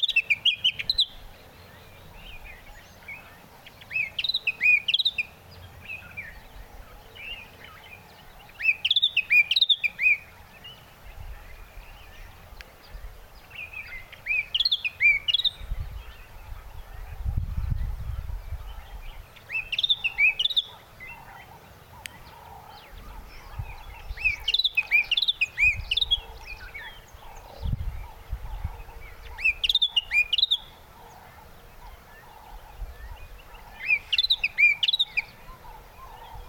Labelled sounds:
Chestnut-vented Warbler (Curruca subcoerulea)
- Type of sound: song